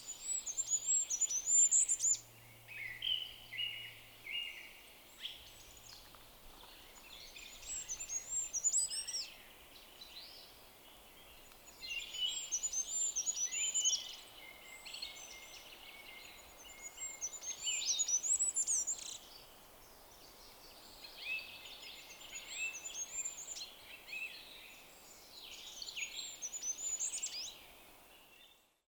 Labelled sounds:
Goldcrest (Regulus regulus)
- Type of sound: song